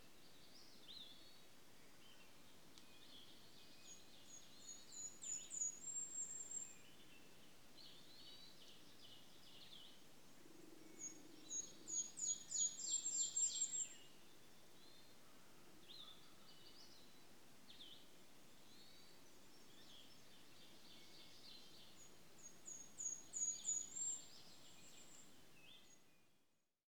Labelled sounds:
Golden-crowned Kinglet (Regulus satrapa)
- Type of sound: song